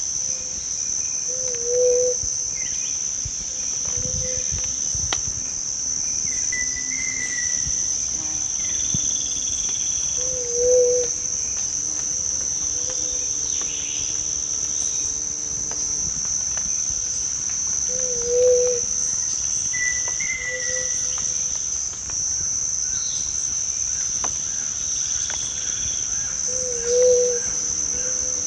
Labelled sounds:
White-tipped Dove (Leptotila verreauxi)
- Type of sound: song
- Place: La Mision Limestone hills, Falcon 50 -, Venezuela
- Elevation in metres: 300
- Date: 1997-02-01 09:00